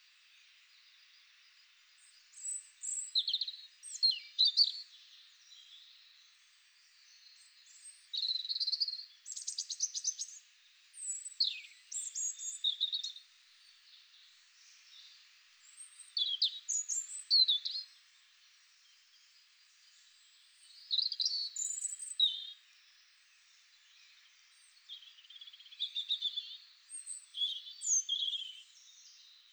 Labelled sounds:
European Robin (Erithacus rubecula)